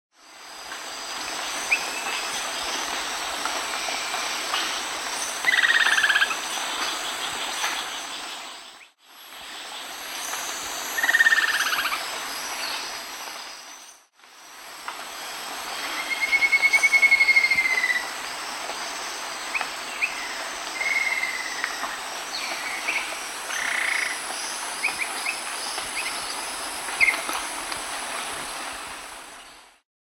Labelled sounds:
Spot-crowned Antvireo (Dysithamnus puncticeps)
- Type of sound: call, song
- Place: Esmeraldas: Playa de Oro, village and vicinity, Río Santiago, Ecuador